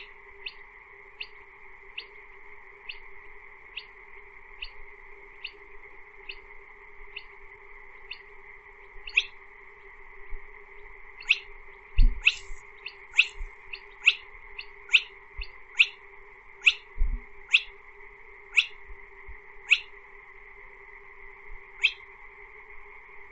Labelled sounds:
Spotted Crake (Porzana porzana)
- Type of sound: song